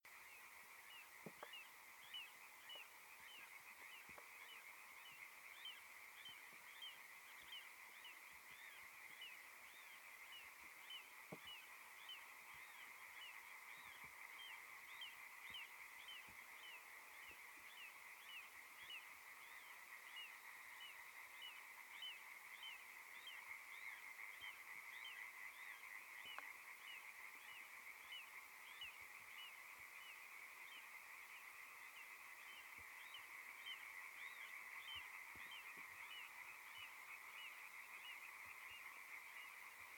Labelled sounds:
Little Ringed Plover (Charadrius dubius)
- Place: Quend, Somme, Hauts-de-France, France
- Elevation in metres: 0
- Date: 2020-05-03 23:23
- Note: Need help for the sound type : alarm call or just nocturnal flight call ? With a background of Hyla arborea